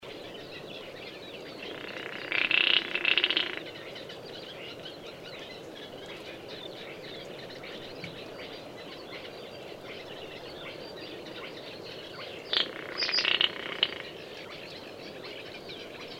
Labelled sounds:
Baillon's Crake (Zapornia pusilla)
- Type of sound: song
- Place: Lille vildmose, Denmark
- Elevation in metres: 0
- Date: 2013-06-29 02:30